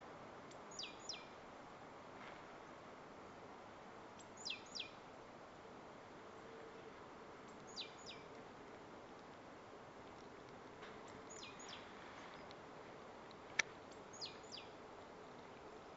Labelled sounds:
Great Tit (Parus major)
- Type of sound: call
- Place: Medvedevskiy rayon, Mari El Republic, Russian Federation
- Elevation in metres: 110
- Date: 2013-04-11 10:00